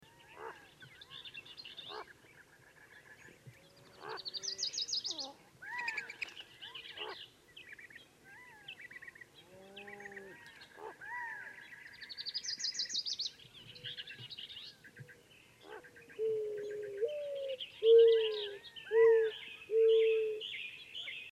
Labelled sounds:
Northern Raven (Corvus corax)
- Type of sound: call
- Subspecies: sinuatus
- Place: Carlisle Canyon, Grant County, New Mexico, United States
- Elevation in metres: 1400
- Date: 2019-06-01 05:32